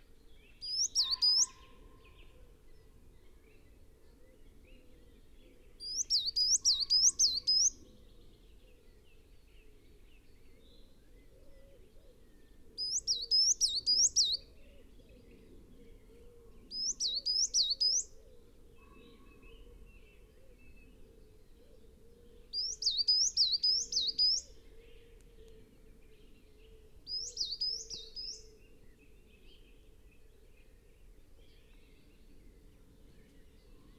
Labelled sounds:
Coal Tit (Periparus ater)
- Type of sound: call